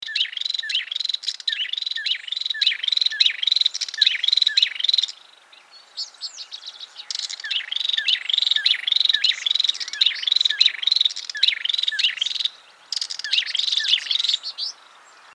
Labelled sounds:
Hunter's Cisticola (Cisticola hunteri)
- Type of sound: song
- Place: Ngorongoro crater rim, picnic site, Arusha Region, Tanzania
- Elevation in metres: 2300
- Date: 2017-11-05 07:26